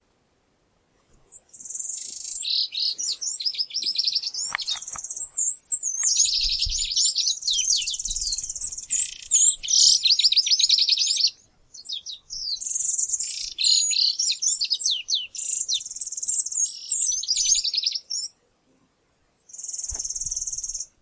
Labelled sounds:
Yellow-breasted Brushfinch (Atlapetes latinuchus)
- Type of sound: song
- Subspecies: baroni
- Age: adult
- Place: Achupas, Leymebamba, Amazonas, Peru
- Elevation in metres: 3100
- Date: 2019-08-29 13:30